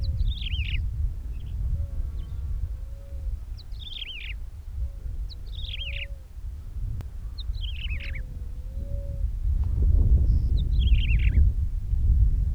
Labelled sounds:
Levaillant's Cisticola (Cisticola tinniens)
- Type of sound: call